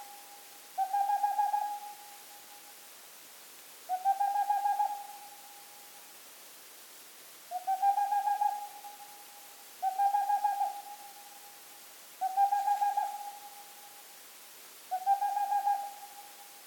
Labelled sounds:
Boreal Owl (Aegolius funereus)
- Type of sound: song